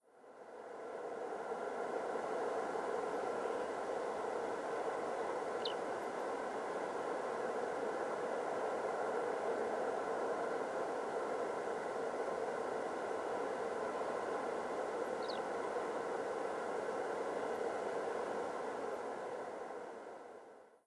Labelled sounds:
Eurasian Skylark (Alauda arvensis)
- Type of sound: nocturnal flight call
- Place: Landsort, Nynäshamn Municipality, Stockholms län, Sweden
- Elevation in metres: 10
- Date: 2021-03-27 02:00